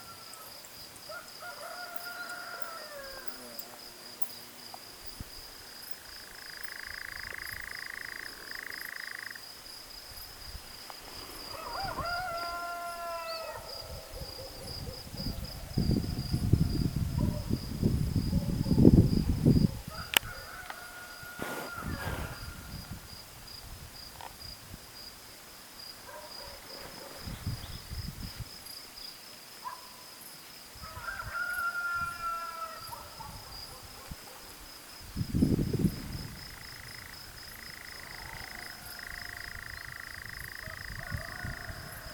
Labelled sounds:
European Nightjar (Caprimulgus europaeus)